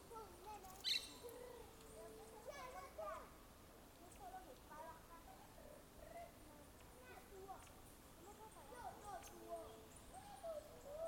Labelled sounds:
Orange-chinned Parakeet (Brotogeris jugularis)
- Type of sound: call